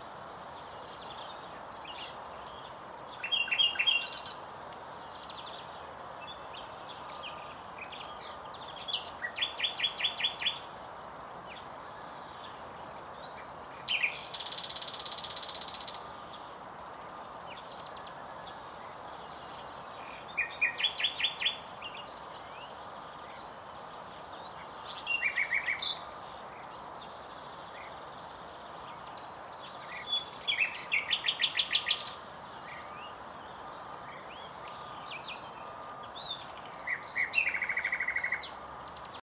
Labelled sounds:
Common Nightingale (Luscinia megarhynchos)
- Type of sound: song